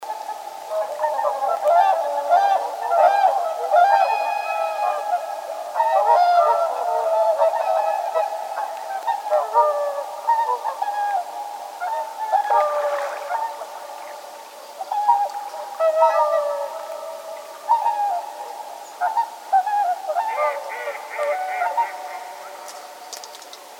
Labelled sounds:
Whooper Swan (Cygnus cygnus)
- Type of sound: call
- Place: Jezioro Bytowskie, Powiat choszczeński, Zachodniopomorskie, Poland
- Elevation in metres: 80
- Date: 2020-11-14 16:00
- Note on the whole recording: Flock of 55 birds on the lake in the forest